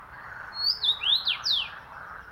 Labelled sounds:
Common Rosefinch (Carpodacus erythrinus)
- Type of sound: song
- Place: Wrocław Voivodeship (near Wrocław), Wrocław, Dolnośląskie, Poland
- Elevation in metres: 120
- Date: 2020-06-05 17:00